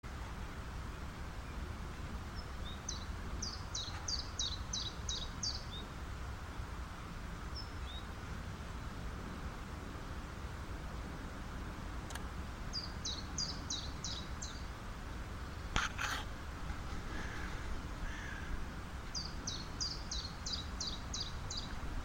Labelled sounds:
Common Chiffchaff (Phylloscopus collybita)
- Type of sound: song
- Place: Benevento, Provincia di Benevento, Campania, Italy
- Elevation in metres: 120
- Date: 2016-03-31 07:30
- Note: In the recording you can hear 2 (or more) species. Tha recording was made on a river bank. Very probably it is a common species. Thanks in advance for your help!